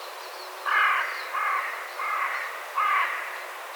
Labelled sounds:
Carrion Crow (Corvus corone)
- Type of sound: call
- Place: Baikal Ringing Station, Tankhoy, Irkutsk, Russian Federation
- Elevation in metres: 440
- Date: 2018-05-22 16:06